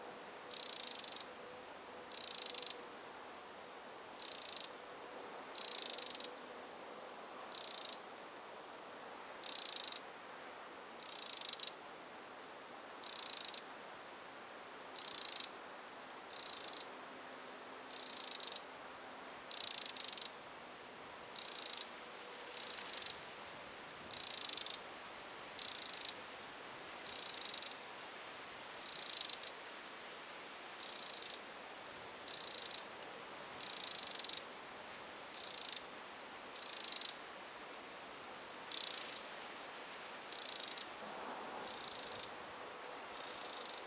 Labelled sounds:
Eurasian Wren (Troglodytes troglodytes)
- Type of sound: alarm call
- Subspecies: kabylorum
- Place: Sidi Hmada, Gouvernorat de Kairouan, Tunisia
- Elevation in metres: 1200
- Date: 2016-02-06 13:15